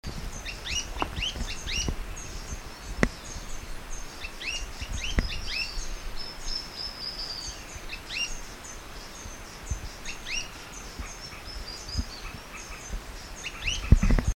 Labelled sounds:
Azara's Spinetail (Synallaxis azarae)
- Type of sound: song
- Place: Bosque de Cuyas, Ayabaca, Piura, Peru
- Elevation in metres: 2800